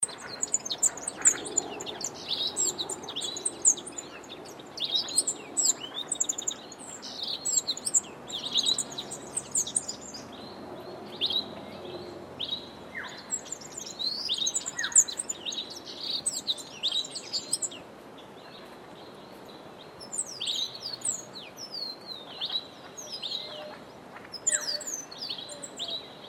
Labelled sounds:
Forest Canary (Crithagra scotops)
- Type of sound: song
- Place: Near Martindale, Eastern Cape, South Africa
- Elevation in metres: 240
- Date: 2017-06-03 10:30
- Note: Bird seen sitting from a tree in a wooded valley in early winter